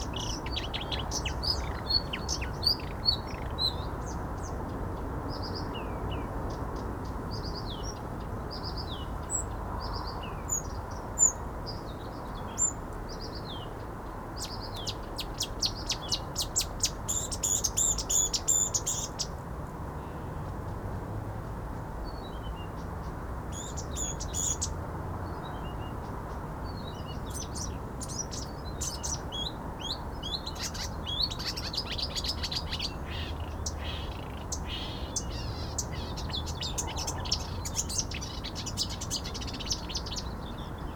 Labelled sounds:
Marsh Warbler (Acrocephalus palustris)
- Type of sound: song